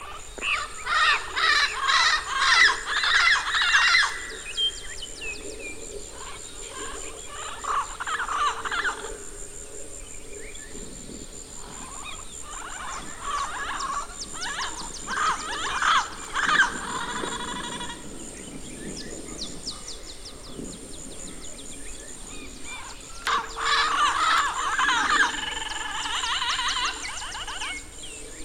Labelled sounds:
Yellow-headed Amazon (Amazona oratrix)
- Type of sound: call
- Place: La Pesca area, Tamaulipas 0 -, Mexico
- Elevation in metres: 100
- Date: 2000-06-10 09:00